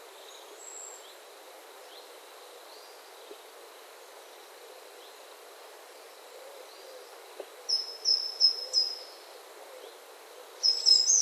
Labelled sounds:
Short-toed Treecreeper (Certhia brachydactyla)